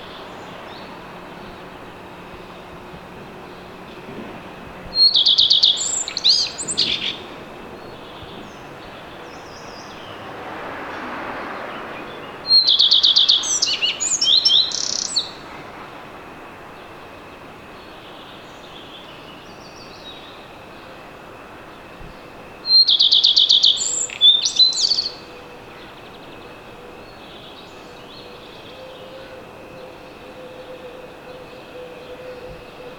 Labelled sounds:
Common Redstart (Phoenicurus phoenicurus)
- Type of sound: song